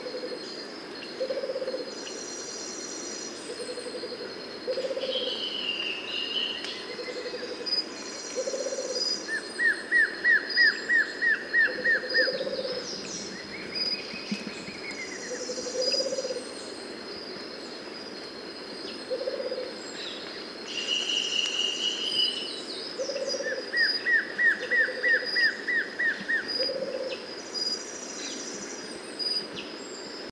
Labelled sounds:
White-bearded Antshrike (Biatas nigropectus)
- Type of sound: call